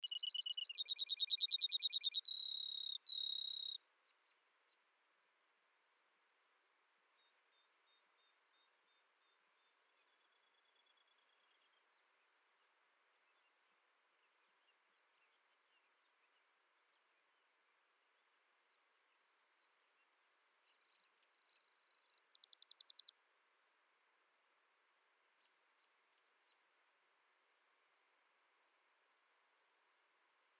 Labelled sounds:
Brewer's Sparrow (Spizella breweri)
- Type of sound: call, song
- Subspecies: taverneri
- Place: Jasper National Park, Division No. 15, Alberta, Canada
- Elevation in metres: 2200
- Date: 2014-06-11 11:05